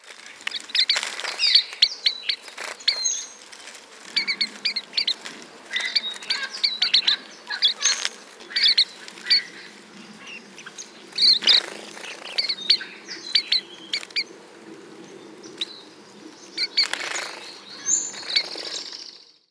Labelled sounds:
Silvereye (Zosterops lateralis)
- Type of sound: call
- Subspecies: lateralis
- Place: Barren Grounds, New South Wales, Australia
- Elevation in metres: 600
- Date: 2017-07-17 10:00